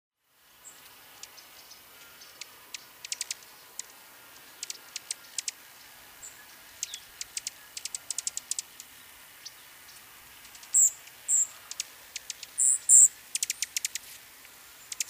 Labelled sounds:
Allen's Hummingbird (Selasphorus sasin)
- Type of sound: flight call
- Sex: male
- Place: Bird and Butterfly Garden, Tijuana River Valley Regional Park, San Diego Co, California, United States
- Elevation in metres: 10
- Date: 2018-11-11 08:39
- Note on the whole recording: male feeding at flowers